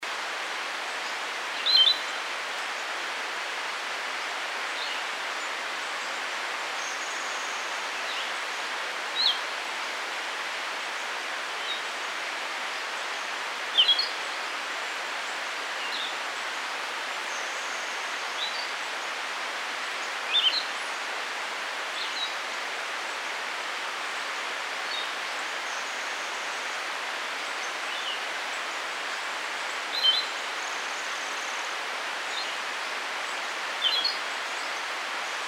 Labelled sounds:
Andean Solitaire (Myadestes ralloides)
- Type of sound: song
- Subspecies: venezuelensis
- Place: Huancabamba, Piura, Peru
- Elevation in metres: 2300
- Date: 2014-06-12 10:30